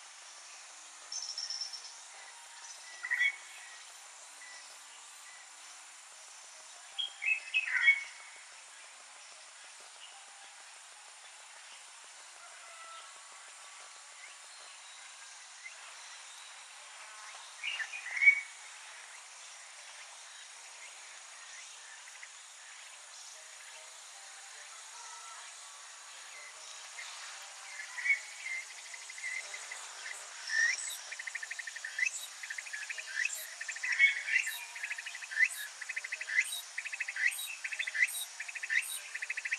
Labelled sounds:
Grey Treepie (Dendrocitta formosae)
- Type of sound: call